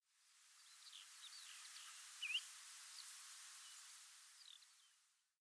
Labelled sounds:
Spotted Redshank (Tringa erythropus)
- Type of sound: flight call
- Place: Westervoort, Westervoort, Gelderland, Netherlands
- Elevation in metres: 20
- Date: 2021-04-09 07:08